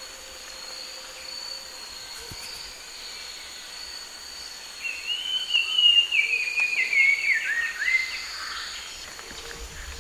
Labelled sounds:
Moustached Babbler (Malacopteron magnirostre)
- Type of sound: song